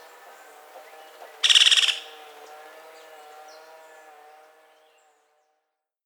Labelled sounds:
Crimson-mantled Woodpecker (Colaptes rivolii)
- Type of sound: flight call
- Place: Ibagué, Tolima, Colombia
- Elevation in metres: 2200
- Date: 2020-07-23 10:00